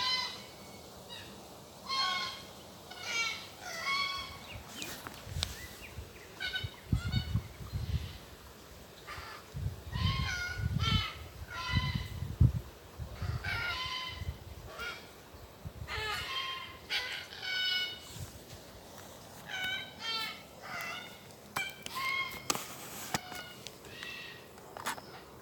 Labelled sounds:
Red-tailed Black Cockatoo (Calyptorhynchus banksii)
- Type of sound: call